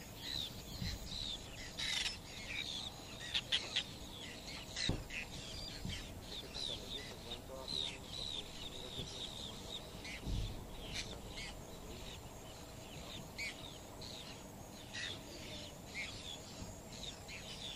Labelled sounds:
Whiskered Tern (Chlidonias hybrida)